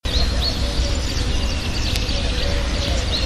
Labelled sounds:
Common Chaffinch (Fringilla coelebs)
- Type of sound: call
- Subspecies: syriaca
- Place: Hula Valley Nature Preserve, HaZafon, Israel
- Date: 2011-04-21 8:30